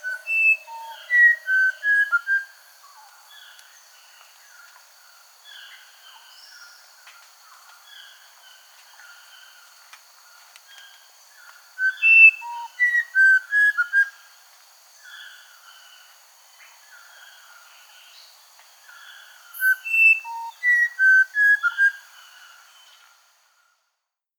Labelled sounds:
Musician Wren (Cyphorhinus arada)
- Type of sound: song